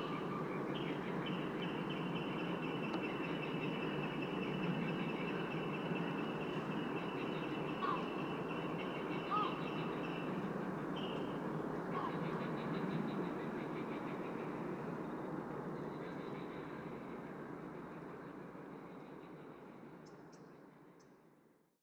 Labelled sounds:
Eurasian Bittern (Botaurus stellaris)
- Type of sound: flight call